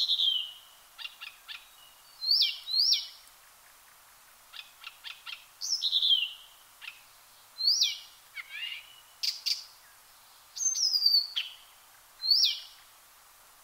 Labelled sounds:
Blyth's Reed Warbler (Acrocephalus dumetorum)